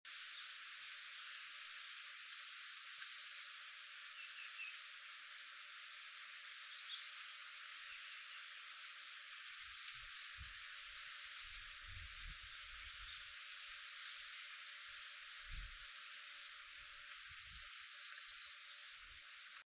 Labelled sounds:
White-browed Gnatcatcher (Polioptila bilineata)
- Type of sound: song
- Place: Canopy Tower, Panama
- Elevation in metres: 240
- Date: 2001-05-21